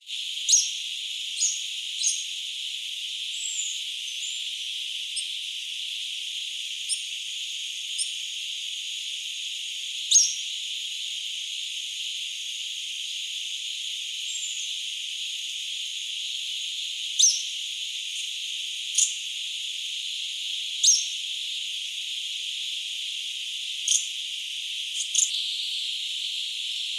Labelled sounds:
Rufous-browed Tyrannulet (Phylloscartes superciliaris)
- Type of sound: call
- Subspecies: superciliaris
- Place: Fortuna, Antenna Road, Panama
- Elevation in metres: 1100
- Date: 2010-03-16 11:00